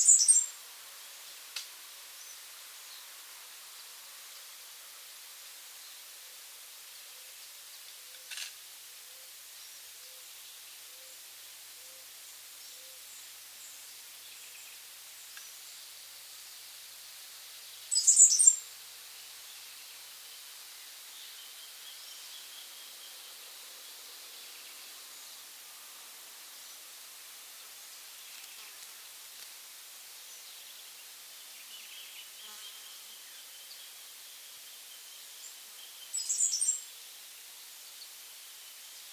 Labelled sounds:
Sooty Grassquit (Asemospiza fuliginosa)
- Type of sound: song